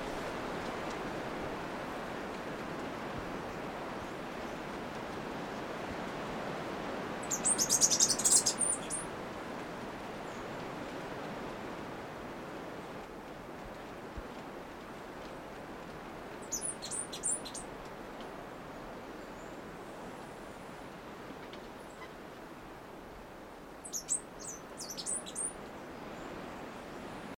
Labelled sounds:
Sooty-capped Bush Tanager (Chlorospingus pileatus)
- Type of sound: song